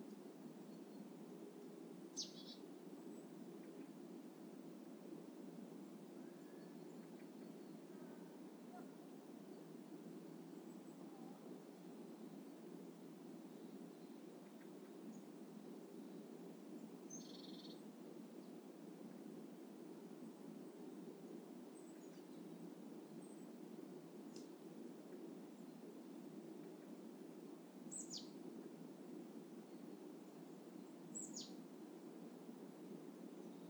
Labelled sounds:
Marsh Tit (Poecile palustris)